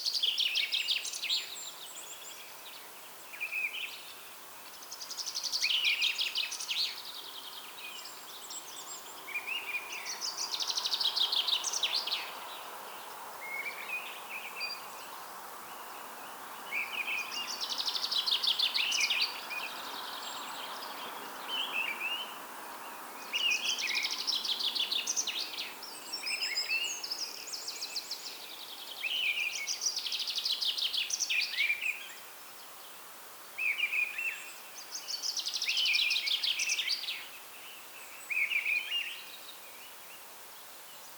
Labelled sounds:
Mistle Thrush (Turdus viscivorus)
- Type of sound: song